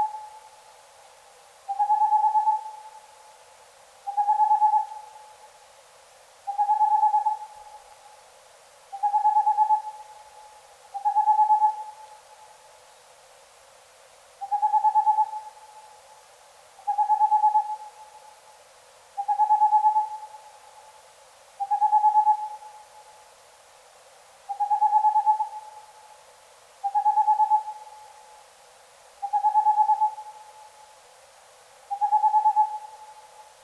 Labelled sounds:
Boreal Owl (Aegolius funereus)
- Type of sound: song